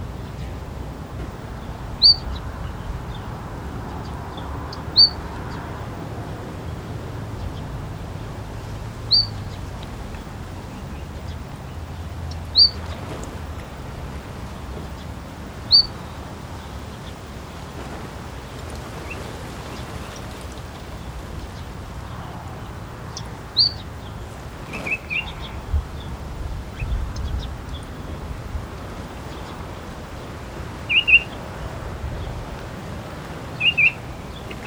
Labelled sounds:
Palestine Sunbird (Cinnyris osea)